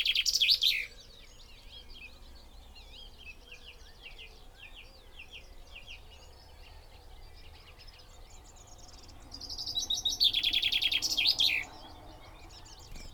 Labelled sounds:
Common Chaffinch (Fringilla coelebs)
- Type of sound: song